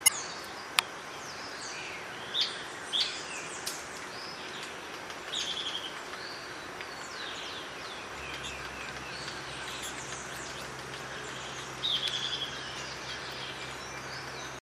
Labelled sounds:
Euler's Flycatcher (Lathrotriccus euleri)
- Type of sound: call, song
- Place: São Lourenço, Minas Gerais, Brazil
- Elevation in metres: 900
- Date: 2011-09-20 08:30